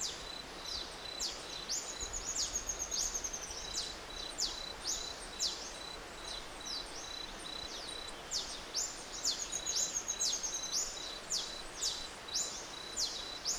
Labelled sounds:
Yellow-throated Bush Tanager (Chlorospingus flavigularis)
- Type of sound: song